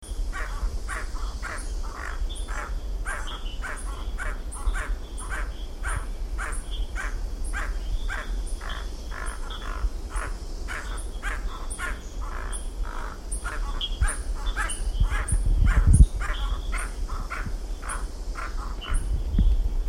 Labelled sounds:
Crimson-rumped Toucanet (Aulacorhynchus haematopygus)
- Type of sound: song
- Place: Mindo, Pichincha, Ecuador
- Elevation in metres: 1500
- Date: 2006-09-23 8:00